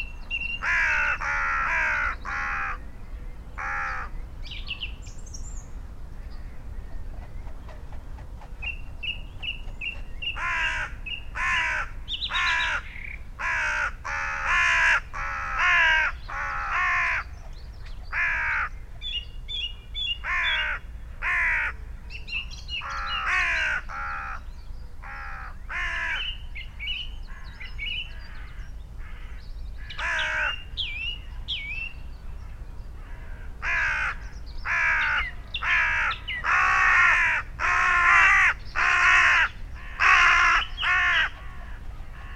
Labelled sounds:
Carrion Crow (Corvus corone)
- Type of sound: flight call